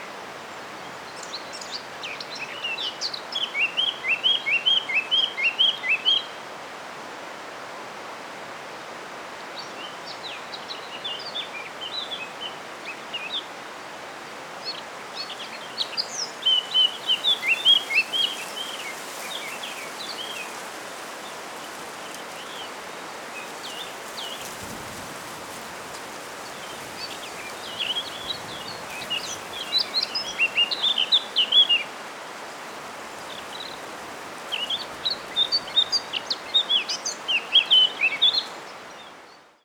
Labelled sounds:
Eurasian Blackcap (Sylvia atricapilla)
- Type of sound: song